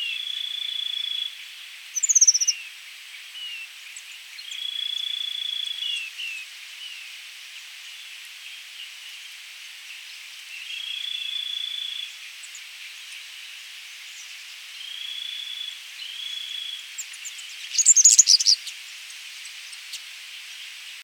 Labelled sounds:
Northern Double-collared Sunbird (Cinnyris reichenowi)
- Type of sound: song